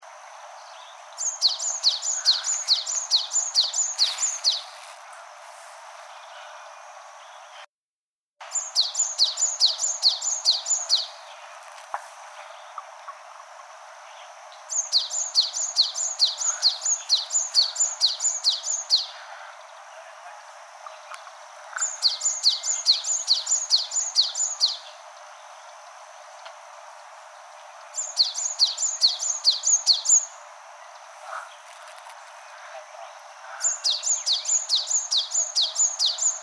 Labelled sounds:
Japanese Tit (Parus minor)
- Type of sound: song
- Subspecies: commixtus
- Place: Qianqiao, Yingde, Qingyuan Shi, Guangdong Sheng, China
- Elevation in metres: 30
- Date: 2016-02-27 10:00